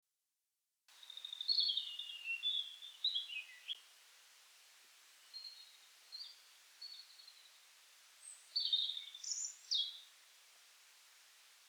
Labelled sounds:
European Robin (Erithacus rubecula)
- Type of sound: song
- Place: Hagenheimer Wald Süd, Hofstetten (near Landsberg), Upper Bavaria, Bavaria, Germany
- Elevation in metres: 700
- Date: 2018-05-26 04:38
- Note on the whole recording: the Robin opens the morning concert, together with a fox nearby. MS-Stereo